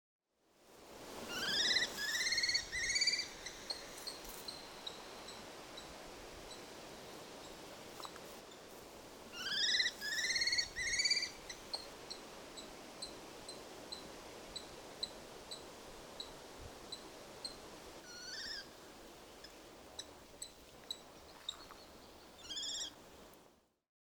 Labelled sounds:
Eurasian Hobby (Falco subbuteo)
- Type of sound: alarm call
- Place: Elverum, Hedmark, Norway
- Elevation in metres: 200
- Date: 2014-05-21 14:00